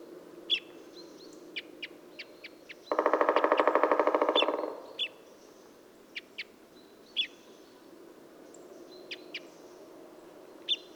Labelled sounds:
Parrot Crossbill (Loxia pytyopsittacus)
- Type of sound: call